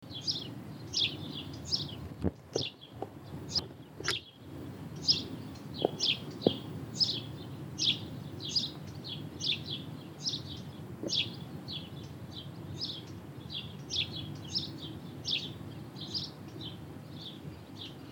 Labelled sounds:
Eurasian Tree Sparrow (Passer montanus)
- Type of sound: song
- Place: Bobingen / Schwettinger -in Bayern, Germany
- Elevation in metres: 516
- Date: 2019-07-18